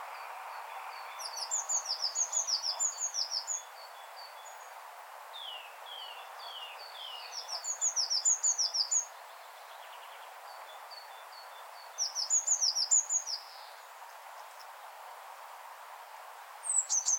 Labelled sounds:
Eurasian Blue Tit (Cyanistes caeruleus)